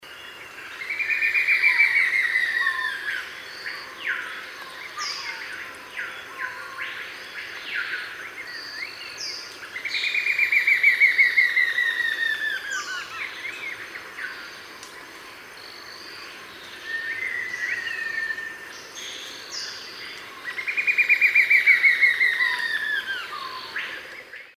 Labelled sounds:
Amazonian Barred Woodcreeper (Dendrocolaptes certhia)
- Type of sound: song
- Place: Serra dos Carajás. Grota Funda road, Brazil
- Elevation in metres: 240
- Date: 2005-10-29 06:39